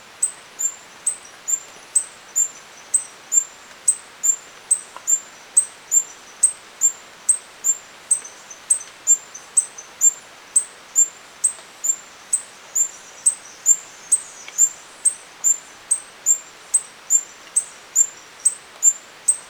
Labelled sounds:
Tawny-bellied Hermit (Phaethornis syrmatophorus)
- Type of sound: call